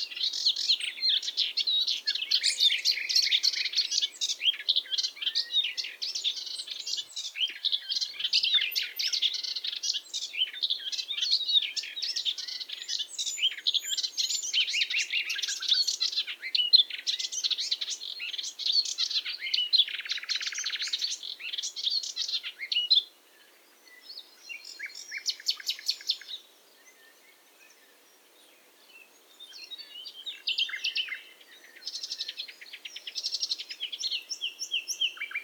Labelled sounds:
Melodious Warbler (Hippolais polyglotta)
- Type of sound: song